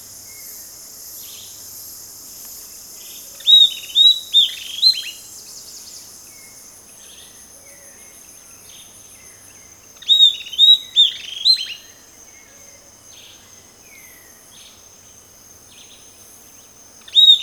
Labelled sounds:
Southern Antpipit (Corythopis delalandi)
- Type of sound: song